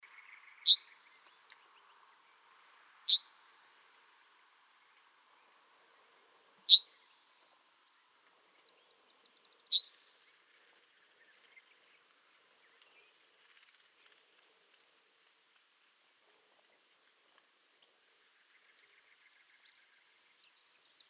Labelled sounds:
Eastern Meadowlark (Sturnella magna)
- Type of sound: call
- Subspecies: lilianae
- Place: State Line Road, Hidalgo County, New Mexico, United States
- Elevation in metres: 1200
- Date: 2015-05-26 07:38
- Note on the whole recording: calls from four birds perched on top of isolated short mesquites in open grassland; different from recorded earlier